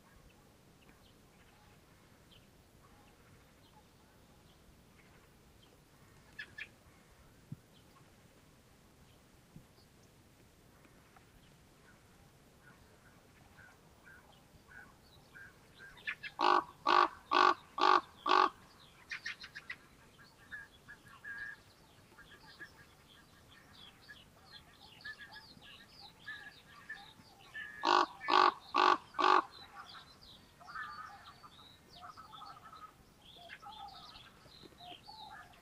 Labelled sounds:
Northern Raven (Corvus corax)
- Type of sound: call